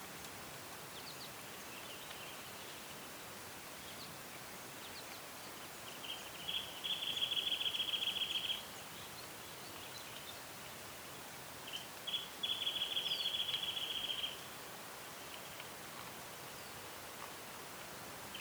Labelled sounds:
Wrentit (Chamaea fasciata)
- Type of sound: song